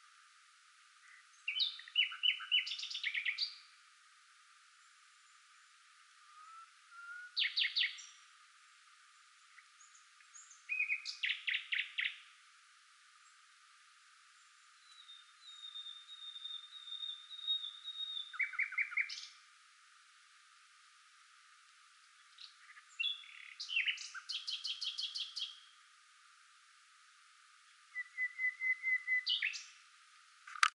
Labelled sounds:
Common Nightingale (Luscinia megarhynchos)
- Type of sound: song